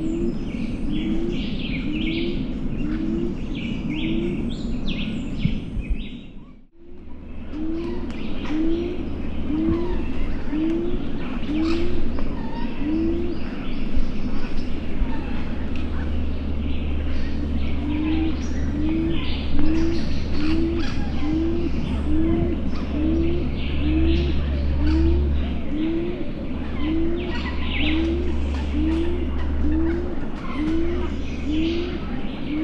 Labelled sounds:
White-fronted Quail-Dove (Geotrygon leucometopia)
- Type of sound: call